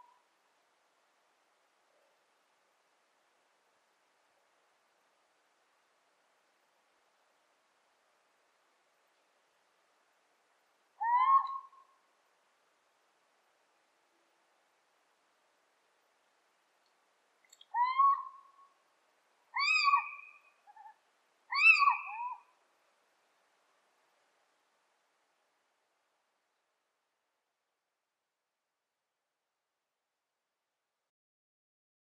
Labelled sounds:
Little Owl (Athene noctua)
- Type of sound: flight call